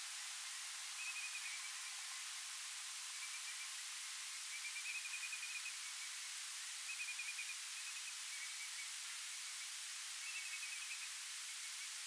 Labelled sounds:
Eurasian Whimbrel (Numenius phaeopus)
- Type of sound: call, nocturnal flight call
- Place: Enschede, Overijssel, Netherlands
- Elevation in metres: 30
- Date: 2022-08-06 01:46
- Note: Multiple birds